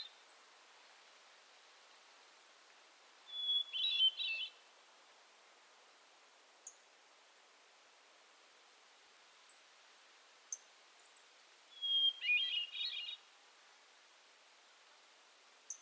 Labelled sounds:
Hermit Thrush (Catharus guttatus)
- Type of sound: song